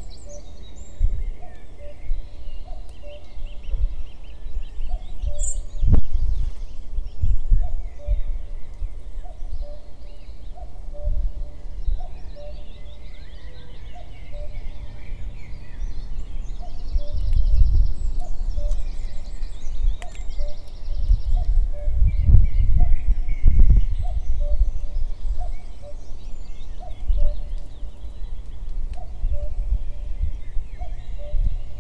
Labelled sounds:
Common Cuckoo (Cuculus canorus)